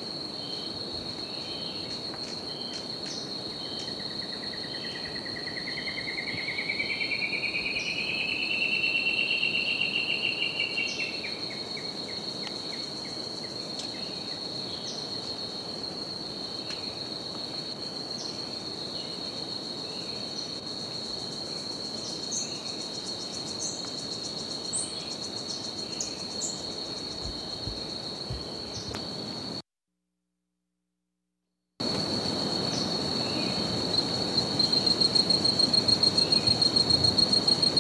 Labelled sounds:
Bronzy Inca (Coeligena coeligena)
- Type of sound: call